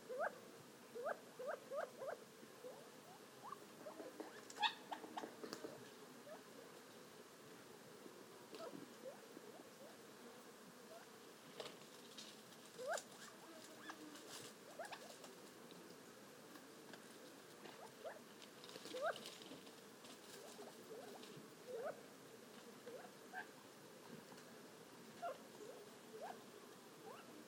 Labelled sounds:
Gambel's Quail (Callipepla gambelii)
- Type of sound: call